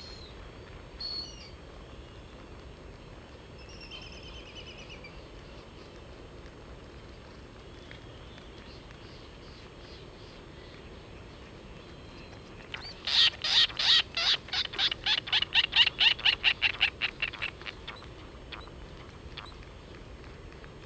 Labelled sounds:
White Tern (Gygis alba)
- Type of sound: call